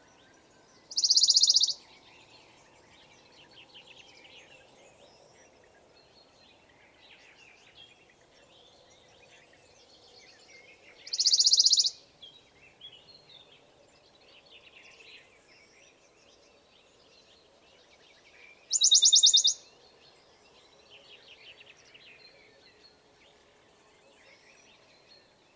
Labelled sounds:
Western Bonelli's Warbler (Phylloscopus bonelli)
- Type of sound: song